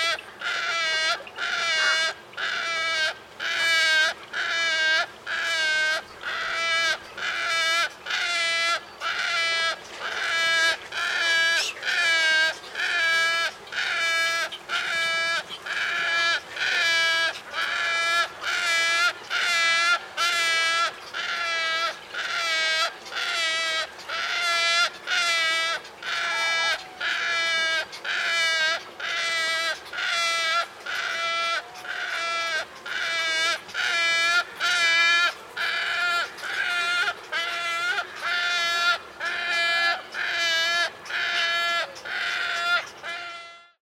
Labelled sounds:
Wood Stork (Mycteria americana)
- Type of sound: begging call